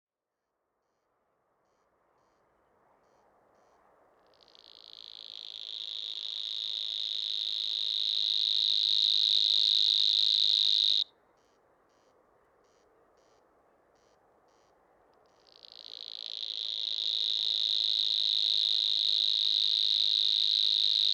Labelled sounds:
Savi's Warbler (Locustella luscinioides)
- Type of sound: song
- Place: Vogelkijkscherm Bosmankade (near Reeuwijk), Bodegraven-Reeuwijk, Zuid-Holland, Netherlands
- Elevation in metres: 0
- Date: 2021-05-19 00:39